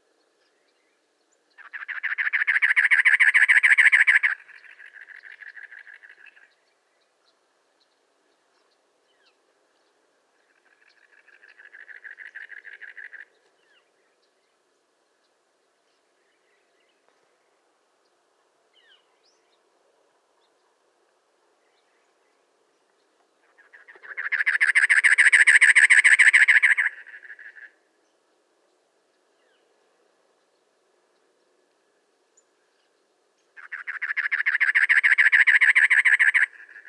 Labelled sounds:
Cactus Wren (Campylorhynchus brunneicapillus)